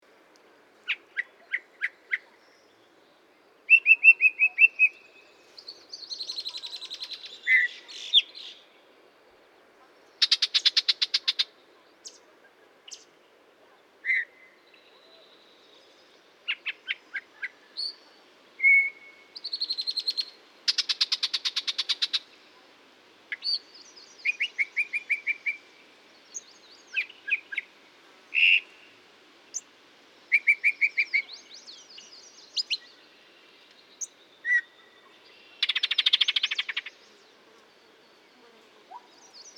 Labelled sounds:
Yellow-breasted Chat (Icteria virens)
- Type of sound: song
- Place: Harney County, Oregon, United States
- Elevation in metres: 1300
- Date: 2014-05-25 14:40